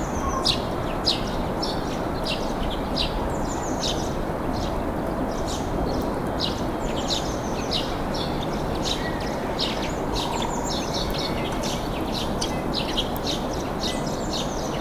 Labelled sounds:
Eurasian Tree Sparrow (Passer montanus)